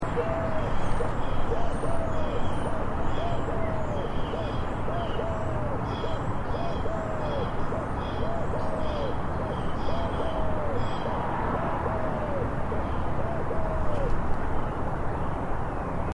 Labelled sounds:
Eurasian Collared Dove (Streptopelia decaocto)
- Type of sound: song
- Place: Park and Cherry streets, Fort Collins, Larimer Cty, Colorado, United States
- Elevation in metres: 1500
- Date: 2012-04-10 07:10
- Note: Typical cooing sequence with distant morning rush-hour traffic